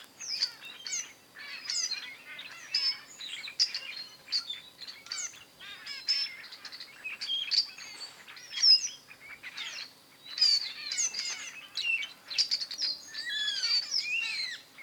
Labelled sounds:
Apo Myna (Goodfellowia miranda)